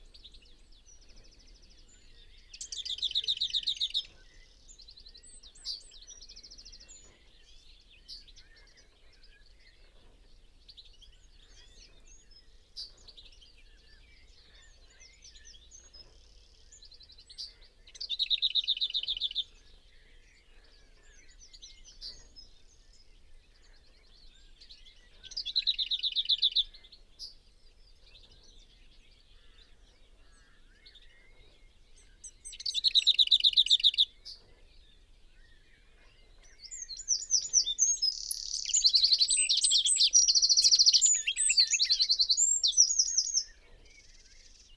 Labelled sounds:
Lesser Whitethroat (Curruca curruca)
- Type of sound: song
- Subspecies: curruca
- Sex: male
- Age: adult
- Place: Ryedale District, (near Weaverthorpe), North Yorkshire, England, United Kingdom
- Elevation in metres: 90
- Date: 2020-05-04 05:58